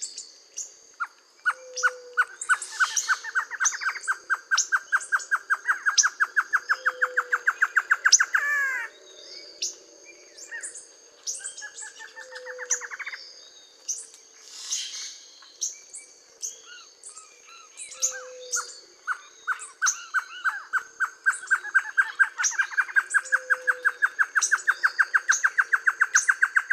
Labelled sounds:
Great Antshrike (Taraba major)
- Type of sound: song